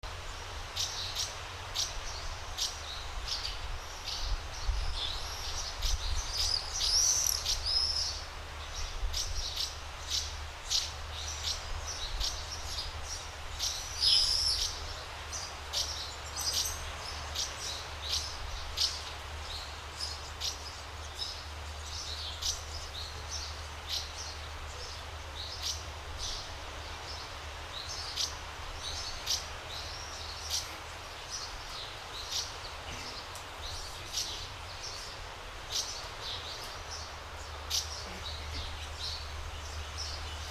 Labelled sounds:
Common House Martin (Delichon urbicum)
- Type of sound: call
- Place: Chipiona, Cádiz, Andalucía, Spain
- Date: 2016-06-18
- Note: Grabado en una colonia de cría conjunta en la lonja de avión común, gorrión, vencejo pálido y vencejo moro